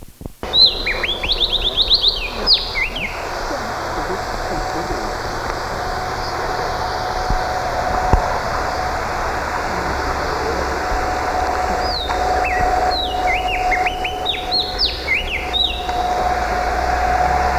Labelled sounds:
Cream-browed White-eye (Heleia superciliaris)
- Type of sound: song
- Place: Flores, Raren, Indonesia
- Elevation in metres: 350
- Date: 1997-08-08